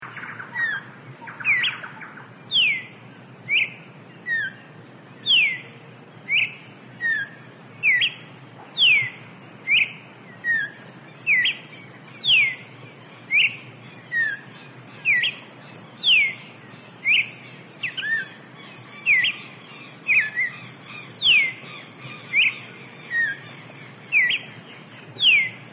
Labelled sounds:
Red-crested Cardinal (Paroaria coronata)
- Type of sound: Song
- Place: General location in Beni department, Beni, Bolivia
- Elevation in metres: 125
- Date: 1998-06-21 7:00